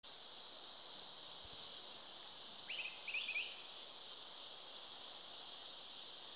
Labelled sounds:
Araripe Manakin (Antilophia bokermanni)
- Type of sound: song
- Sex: male
- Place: Fontes do Melo, Crato, Ceará, Brazil
- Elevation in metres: 750
- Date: 2018-11-21 14:00